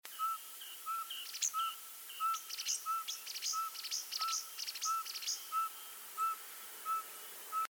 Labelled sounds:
Rufous-breasted Chat-Tyrant (Ochthoeca rufipectoralis)
- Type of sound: song
- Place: Cañadon, Cochabamba dept., Bolivia
- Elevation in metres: 3100
- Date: 2001-09-11 09:00
- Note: Natural duet from an unseen pair near road in treeline elfin forest